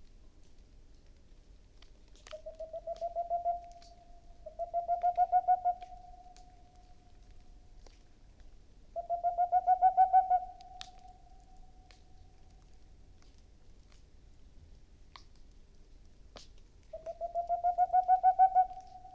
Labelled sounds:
Boreal Owl (Aegolius funereus)
- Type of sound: song